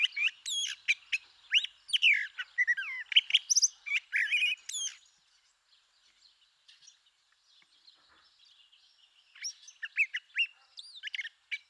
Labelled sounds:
Curve-billed Thrasher (Toxostoma curvirostre)
- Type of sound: song
- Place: Oaxaca, San Augustin Etla, terreno de Golf, Mexico
- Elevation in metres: 1700
- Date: 2021-03-09 10:30